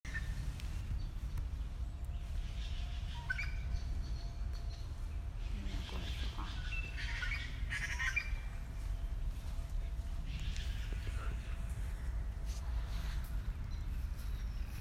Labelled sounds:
Grey Treepie (Dendrocitta formosae)
- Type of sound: song
- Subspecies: sinica
- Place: Hangzhou Botanical Garden, Plant Classification Area (植物分类区), China
- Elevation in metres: 20
- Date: 2018-03-25 09:00